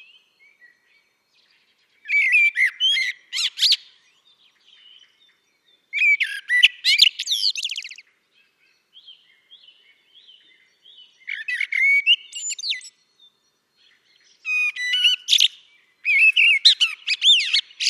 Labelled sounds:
Common Blackbird (Turdus merula)
- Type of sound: song